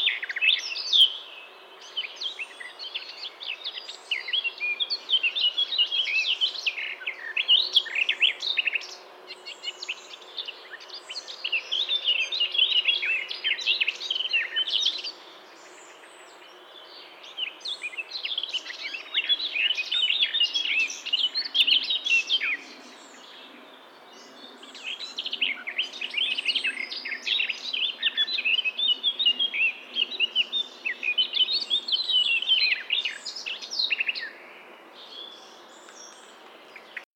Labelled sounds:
Garden Warbler (Sylvia borin)
- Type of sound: song